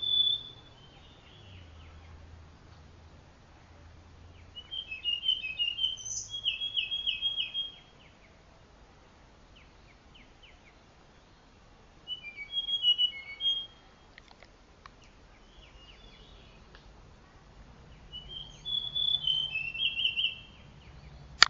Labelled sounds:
Chinese Blue Flycatcher (Cyornis glaucicomans)
- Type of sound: song